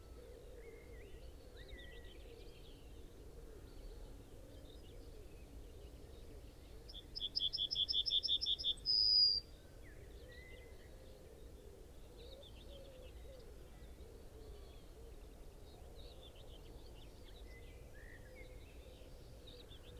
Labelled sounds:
Yellowhammer (Emberiza citrinella)
- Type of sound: song